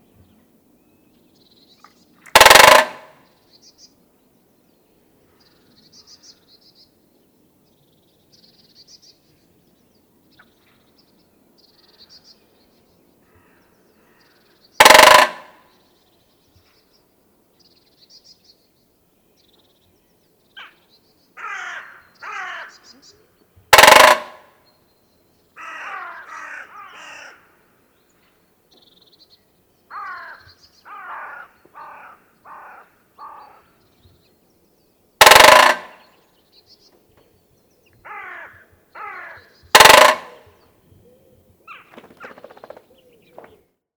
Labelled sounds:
Great Spotted Woodpecker (Dendrocopos major)
- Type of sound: drumming